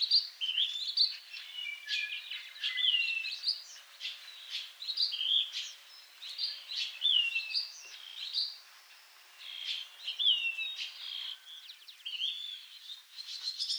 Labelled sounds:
Say's Phoebe (Sayornis saya)
- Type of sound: song